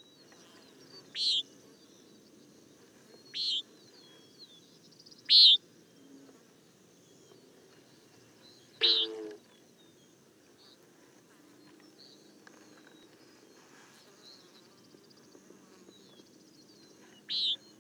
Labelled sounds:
Common Nighthawk (Chordeiles minor)
- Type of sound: call